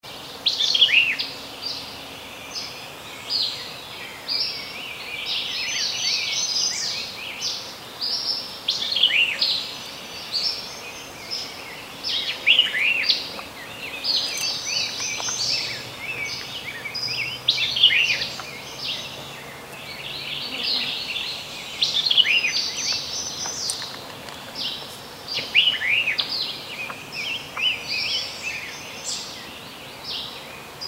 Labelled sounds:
White-eyed Vireo (Vireo griseus)
- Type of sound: song
- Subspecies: griseus
- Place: Cross Mountain, Norris, Tenessee, United States
- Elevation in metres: 700
- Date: 2012-04-29